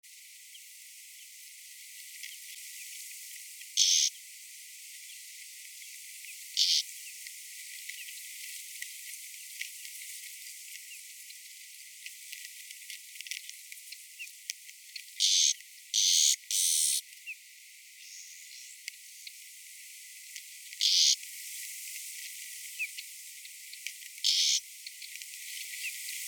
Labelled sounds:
Whinchat (Saxicola rubetra)
- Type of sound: begging call, call
- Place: Malye Shikhirdany, Batyrevskiy rayon, Chuvash Republic, Russian Federation
- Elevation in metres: 90
- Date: 2014-06-24 14:00